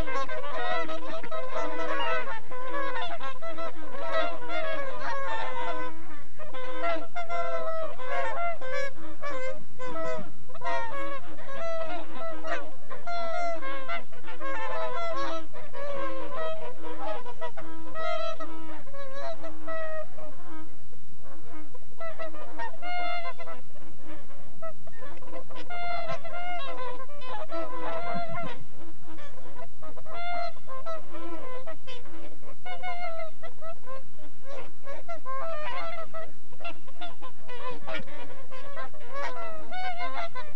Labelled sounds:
Whooper Swan (Cygnus cygnus)
- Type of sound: nocturnal flight call